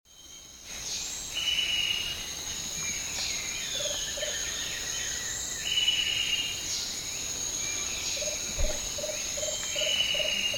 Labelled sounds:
Lemon-throated Barbet (Eubucco richardsoni)
- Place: PNN Chiribiquete, cunaré- Amú, Colombia
- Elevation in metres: 350
- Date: 2001-01-02